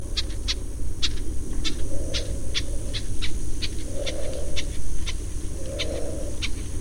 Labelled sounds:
Golden-fronted Woodpecker (Melanerpes aurifrons)
- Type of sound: flight call
- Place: Ejido Tlacoteno, Minatitlan, Mexico
- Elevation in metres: 30
- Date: 2014-04-16 18:00